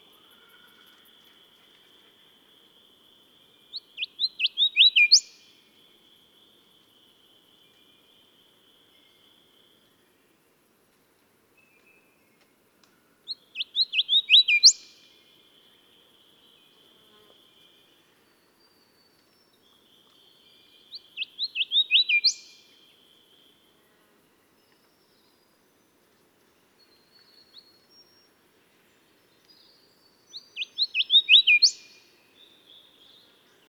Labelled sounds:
Australian Golden Whistler (Pachycephala pectoralis)
- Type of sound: song